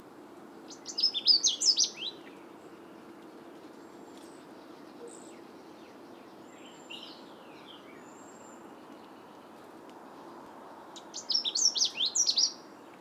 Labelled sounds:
Canada Warbler (Cardellina canadensis)
- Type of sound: Song
- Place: Manomet Bird Observatory, Manomet, Plymouth County, Massachusetts, United States
- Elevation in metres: 20
- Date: 2010-05-27